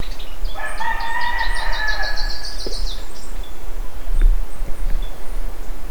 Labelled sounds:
Black-crested Warbler (Myiothlypis nigrocristata)
- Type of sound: song
- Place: Vereda Alfaro, San Mateo, Boyacá, Colombia
- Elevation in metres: 2900
- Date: 2019-07-06 6:33